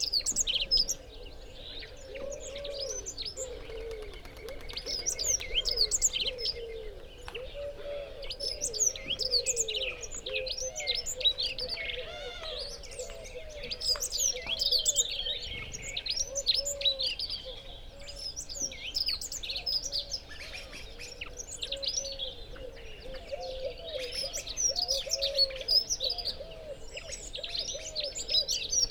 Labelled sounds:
Dunnock (Prunella modularis)